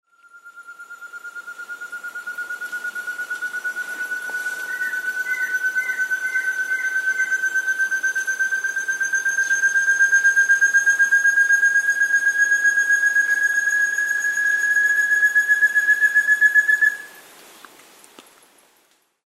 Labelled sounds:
Schwartz's Antthrush (Chamaeza turdina)
- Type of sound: song
- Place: Otún Quimbaya, Pereira, Risaralda, Colombia
- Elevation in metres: 2200
- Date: 2020-06-07 09:30